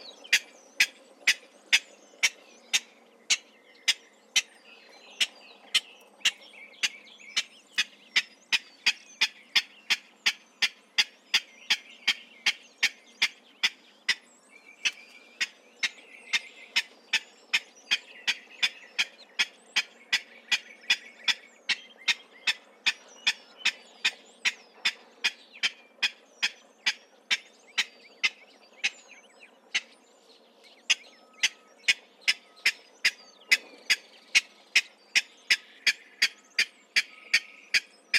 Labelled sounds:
King Rail (Rallus elegans)
- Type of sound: song